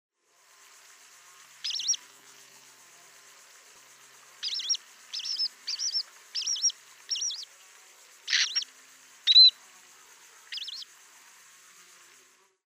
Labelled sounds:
Least Tern (Sternula antillarum)
- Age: juvenile
- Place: Biolab Road, Canaveral National Seashore, Brevard County, Florida, United States
- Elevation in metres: 0
- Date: 2013-07-12 11:18
- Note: presumed juvenile calls, juveniles and adults present in flock of several dozen, partly obscured by vegitation so I could not spot calling individuals